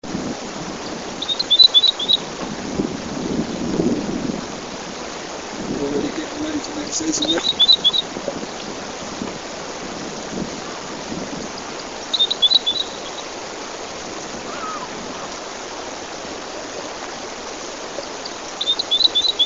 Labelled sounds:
Red Crossbill (Loxia curvirostra)
- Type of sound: flight call, song
- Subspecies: poliogyna
- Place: Paradise Valley, Anti Atlas Mountains, Morocco
- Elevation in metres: 1600
- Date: 2008-08-14
- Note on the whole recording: Found a large group and got recordings of several birds singing then flight calls at the end